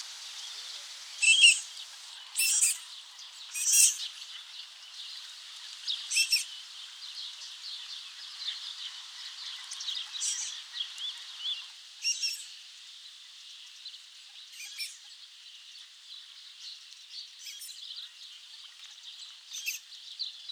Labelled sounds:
Marbled Duck (Marmaronetta angustirostris)
- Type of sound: call, song
- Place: doñana visitable, sevilla, andalucía, Spain
- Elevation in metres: 0
- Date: 2018-05-27 14:00